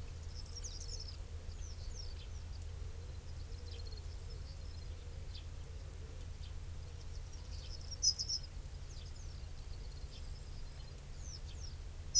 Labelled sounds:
Dunnock (Prunella modularis)
- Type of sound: call